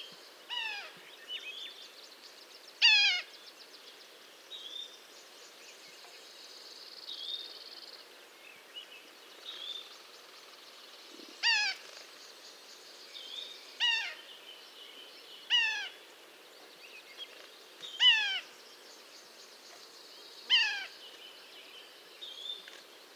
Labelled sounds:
Yellow-bellied Sapsucker (Sphyrapicus varius)
- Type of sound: call